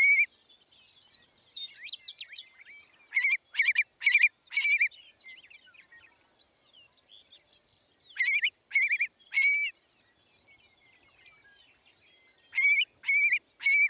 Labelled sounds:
Long-billed Curlew (Numenius americanus)